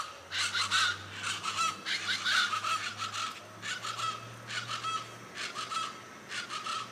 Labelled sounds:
Plain Chachalaca (Ortalis vetula)
- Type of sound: call, song
- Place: Guadalupe, Guadalupe, Nuevo León, Mexico
- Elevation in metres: 480
- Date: 2017-07-23 09:00